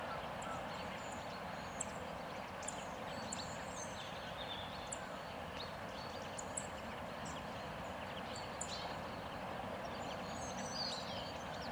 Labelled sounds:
Song Thrush (Turdus philomelos)
- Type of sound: flight call
- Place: Carolles, Manche, Normandie, France
- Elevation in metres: 40
- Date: 2021-10-15 08:00